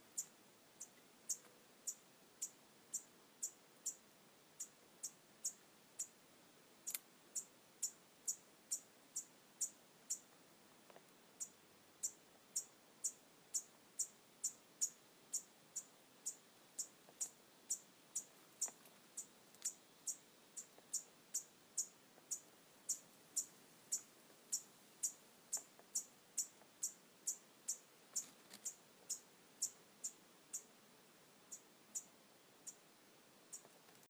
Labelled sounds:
Green-tailed Warbler (Microligea palustris)
- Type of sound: call
- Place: Rabo de Gato, Independencia, Dominican Republic
- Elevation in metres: 488
- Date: 2017-06-15 18:30
- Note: Pair of birds seen along Rabo de Gato trail. One bird singing about 4m off ground in dense foliage. Not sure if this is the call or song of this species